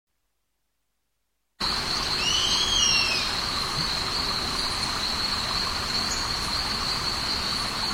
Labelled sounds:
Grey-backed Hawk (Pseudastur occidentalis)
- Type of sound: song
- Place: Cerro Blanco Reserva, Guayas, Ecuador
- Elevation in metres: 50
- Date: 2002-08-05 12:30
- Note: after imitation